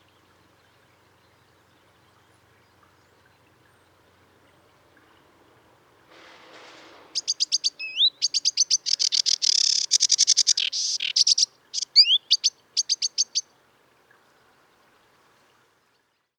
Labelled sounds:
Sedge Warbler (Acrocephalus schoenobaenus)
- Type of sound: song